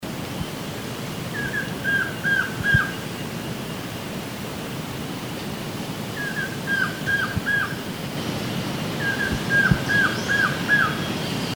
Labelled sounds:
Collared Trogon (Trogon collaris)
- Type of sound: song
- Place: Left bank of Rio Teles Pires, Paranaita, Mato Grosso, Brazil
- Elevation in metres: 161
- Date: 2008-09-26 07:35